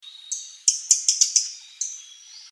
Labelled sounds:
Hainan Blue Flycatcher (Cyornis hainanus)
- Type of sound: call
- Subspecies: hainanus
- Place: Cuc Phuong National Park, Vietnam
- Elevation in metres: 500
- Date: 2010-03-18